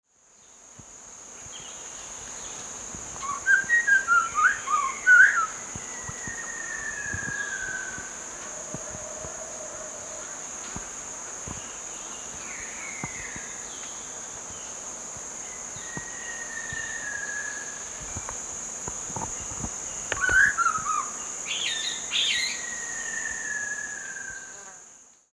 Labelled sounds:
Blue-shouldered Robin-Chat (Cossypha cyanocampter)
- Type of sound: song
- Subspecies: bartteloti
- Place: Zimmerman Plot, Kakamega Forest, Kenya
- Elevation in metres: 1600
- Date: 2017-03-29 11:00